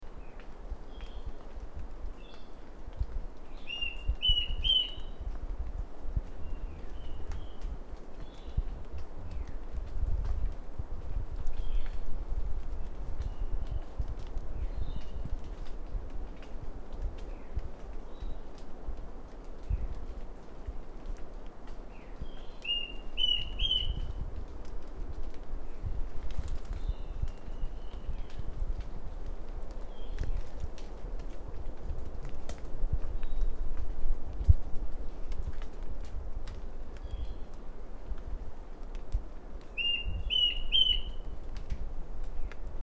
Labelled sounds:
Cundinamarca Antpitta (Grallaria kaestneri)
- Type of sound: song
- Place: Monterredondo, Cundinamarca, Colombia
- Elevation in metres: 2100
- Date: 2008-02-22 10:55
- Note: Another kaestneri, singing very close by but less frequent than the other recording